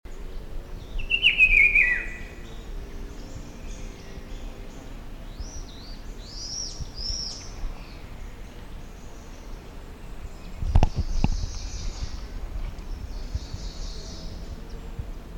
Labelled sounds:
Black-billed Peppershrike (Cyclarhis nigrirostris)